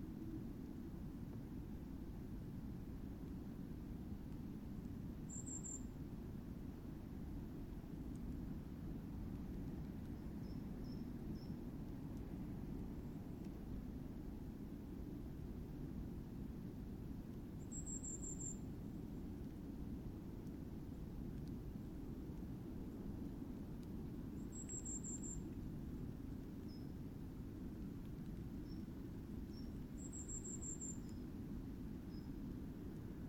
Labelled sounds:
Goldcrest (Regulus regulus)
- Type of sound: call